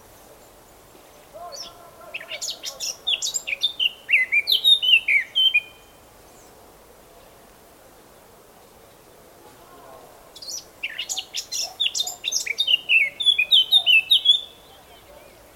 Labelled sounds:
Eurasian Blackcap (Sylvia atricapilla)
- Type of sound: song